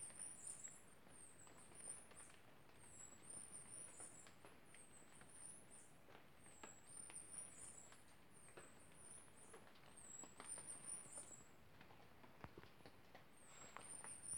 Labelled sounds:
Chestnut-capped Brushfinch (Arremon brunneinucha)
- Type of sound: song